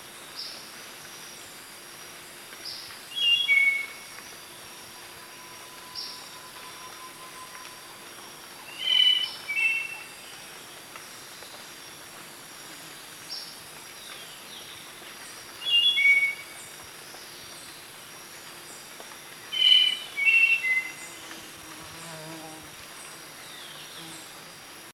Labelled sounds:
Speckled Nightingale-Thrush (Catharus maculatus)
- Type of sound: song